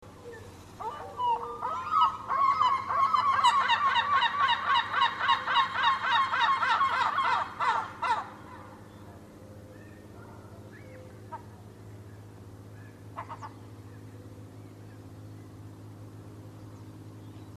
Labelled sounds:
Yellow-legged Gull (Larus michahellis)
- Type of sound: call
- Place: Praia Dona Ana (near Lagos), Faro, Portugal
- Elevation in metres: 0
- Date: 2019-08-27 06:53